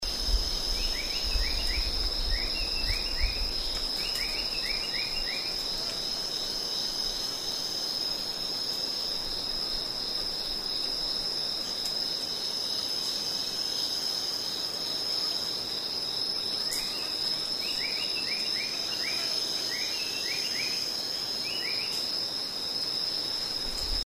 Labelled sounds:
Japanese Paradise Flycatcher (Terpsiphone atrocaudata)
- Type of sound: song
- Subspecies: periophthalmica
- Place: Lanyu Township, Taitung County, Taiwan
- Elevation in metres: 60
- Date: 2015-04-11 05:54